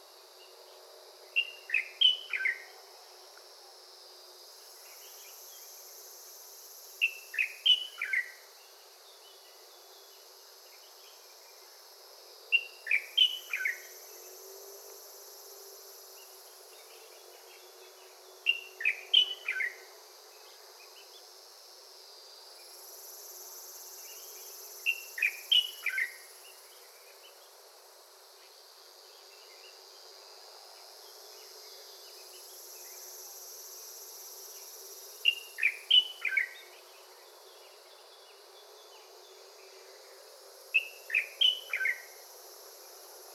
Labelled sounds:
Light-vented Bulbul (Pycnonotus sinensis)
- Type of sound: song